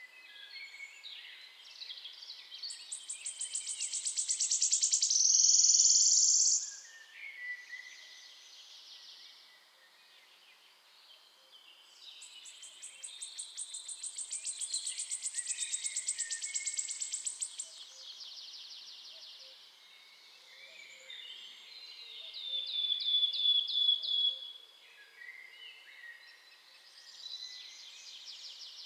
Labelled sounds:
Wood Warbler (Phylloscopus sibilatrix)
- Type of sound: song